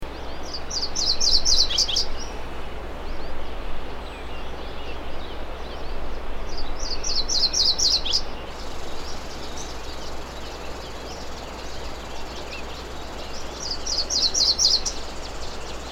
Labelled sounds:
MacGillivray's Warbler (Geothlypis tolmiei)
- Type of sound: song
- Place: Nature Conservancy South Fork Preserve, San Miguel County, Colorado, United States
- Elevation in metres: 2500
- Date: 2014-06-25 05:30
- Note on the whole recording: Bird singing from low inside roadside willows, within about 15m of mic